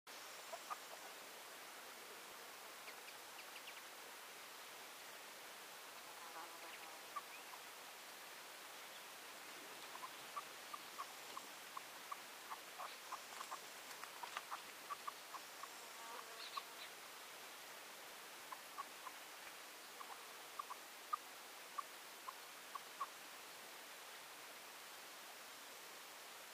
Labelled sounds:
Red-legged Partridge (Alectoris rufa)
- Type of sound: call
- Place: la lantejuela, sevilla, andalucía, Spain
- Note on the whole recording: Grabada en una zona donde se alternan campos de olivar de secano, eriales y campos de trigo